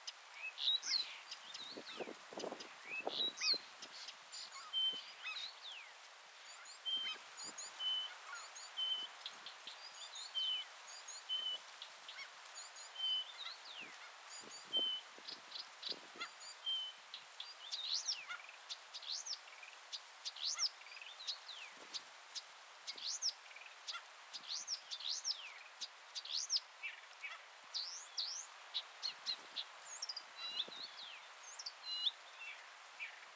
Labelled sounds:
Blyth's Reed Warbler (Acrocephalus dumetorum)
- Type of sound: song